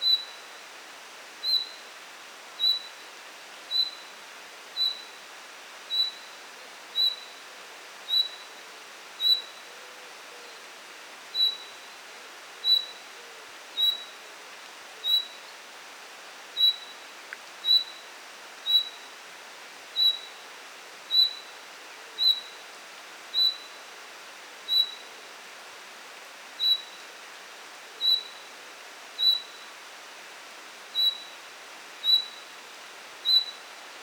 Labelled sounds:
Common Chaffinch (Fringilla coelebs)
- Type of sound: call